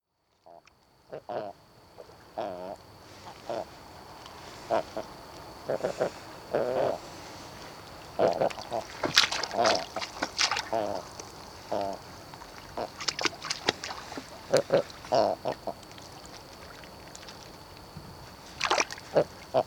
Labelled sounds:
Common Eider (Somateria mollissima)
- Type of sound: call
- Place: Inderøy, Nord-Trøndelag, Norway
- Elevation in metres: 0
- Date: 2013-02-20 11:00
- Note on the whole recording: Small flock fighting about food